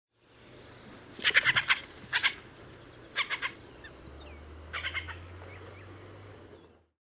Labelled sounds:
Noble Snipe (Gallinago nobilis)
- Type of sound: call
- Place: Guasca wetlands, Cundinamarca, Colombia
- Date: 2021-11-27 10:00
- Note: Calls when flushed